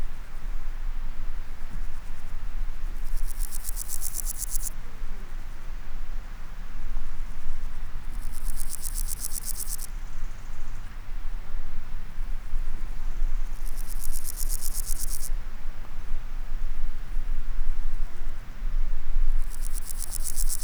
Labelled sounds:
Meadow Grasshopper (Pseudochorthippus parallelus)
- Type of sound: calling song